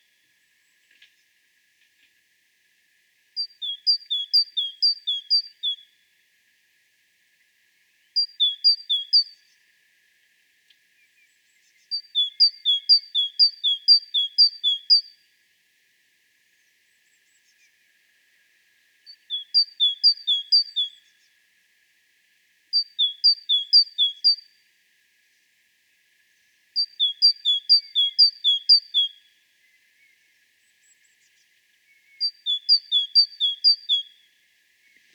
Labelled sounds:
Great Tit (Parus major)
- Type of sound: song